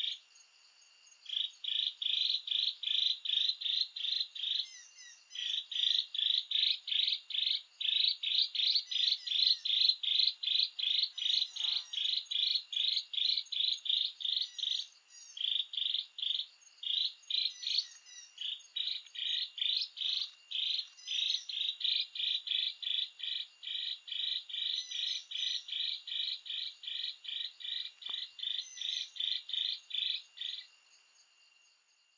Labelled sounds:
Buff-breasted Babbler (Pellorneum tickelli)
- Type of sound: call